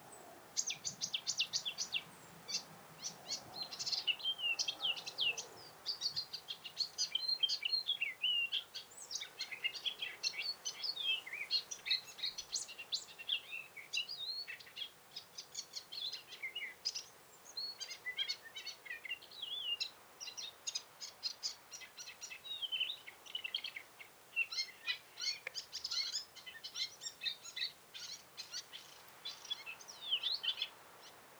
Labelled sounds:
Icterine Warbler (Hippolais icterina)
- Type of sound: song
- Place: Arrondissement d'Arles (near Arles), Bouches-du-Rhône, Provence-Alpes-Côte d'Azur, France
- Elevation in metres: 0
- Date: 2023-05-22 14:00